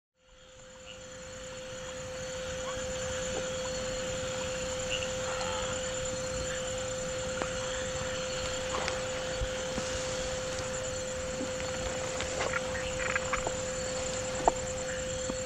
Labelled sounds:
Dotted Treefrog (Boana punctata)
- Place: Los Rios, Montalvo, Ecuador
- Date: 1983-04-22 20:45
- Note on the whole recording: ID by Hoogmoed: Hyla punctata